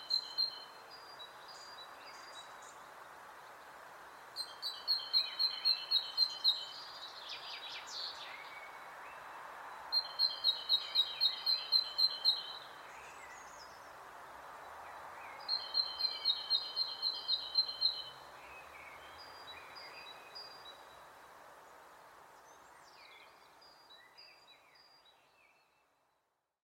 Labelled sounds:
Great Tit (Parus major)